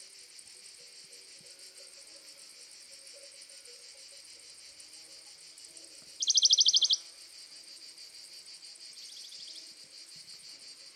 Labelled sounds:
Western Bonelli's Warbler (Phylloscopus bonelli)
- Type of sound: song